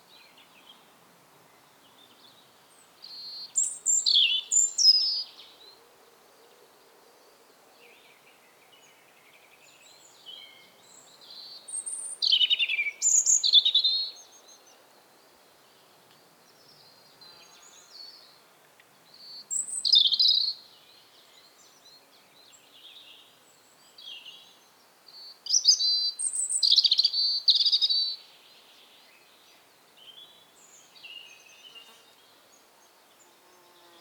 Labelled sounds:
European Robin (Erithacus rubecula)
- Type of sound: song